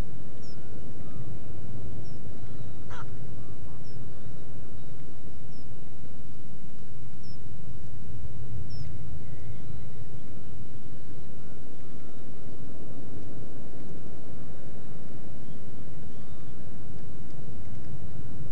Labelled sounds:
Little Egret (Egretta garzetta)
- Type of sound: nocturnal flight call